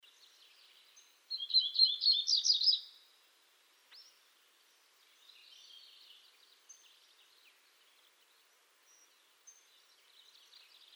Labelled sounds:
Audubon's Warbler (Setophaga auduboni)
- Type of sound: song
- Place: Crest Trail, Chiricahua Mountains, United States
- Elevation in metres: 2500
- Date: 2015-05-20 07:18
- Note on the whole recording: singing from the canopy of tall conifers; local breeder; Individual No 1 recorded today